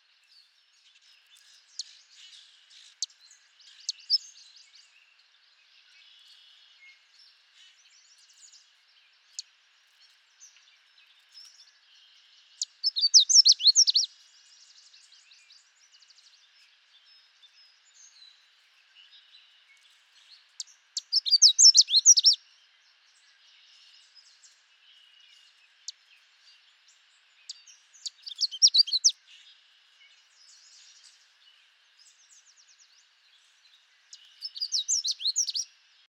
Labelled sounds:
Canada Warbler (Cardellina canadensis)
- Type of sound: song